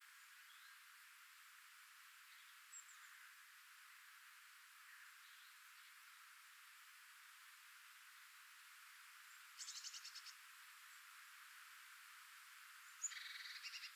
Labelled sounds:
Great Tit (Parus major)
- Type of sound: alarm call, call
- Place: Siebentischwald, Augsburg, Bavarian Swabia, Bavaria, Germany
- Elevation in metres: 500
- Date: 2015-01-24 07:30
- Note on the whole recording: < different types of call -- 0:13,0:34>alarm call -- 0:15,0:22,0:28,0:30,....>call --- 2:11>scolding ---- Tr. troglodytes at 0:57 -- Blue Tit at 1:57 in mixed forest - sound was trapped - For all improvement suggestions of this Bird I would be obliged!